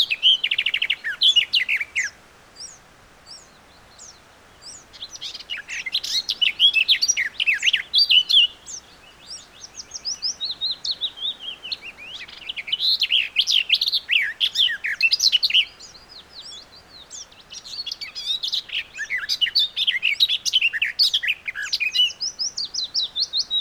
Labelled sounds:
Garden Warbler (Sylvia borin)